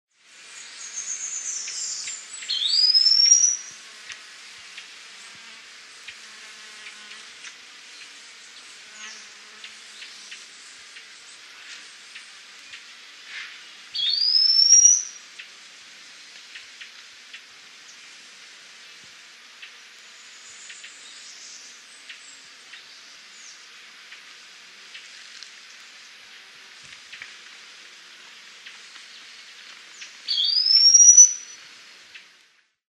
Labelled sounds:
Olive Manakin (Xenopipo uniformis)
- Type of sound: song
- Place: Upper escalera, Bolivar, Venezuela
- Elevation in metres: 1000
- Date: 2002-07-27 08:00
- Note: ID certainty 100%. (Archiv. tape 154 side A track 21 seq. A)